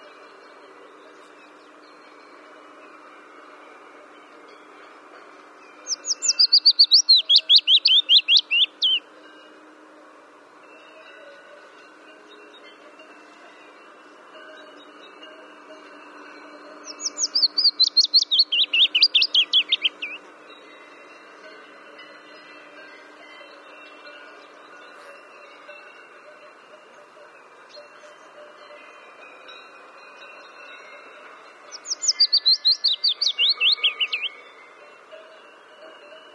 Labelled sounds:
Willow Warbler (Phylloscopus trochilus)
- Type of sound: song